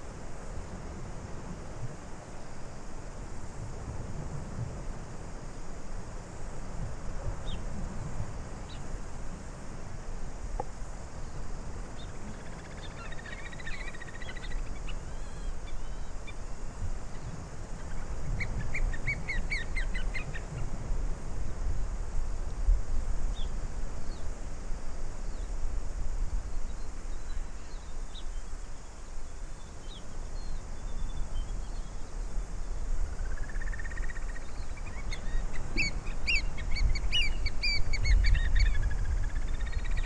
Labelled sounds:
Variable Oystercatcher (Haematopus unicolor)
- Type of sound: song
- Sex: female, male
- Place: Torrent Bay, Tasman, New Zealand
- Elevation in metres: 0
- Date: 2018-02-02 08:00
- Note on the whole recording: 2 display birds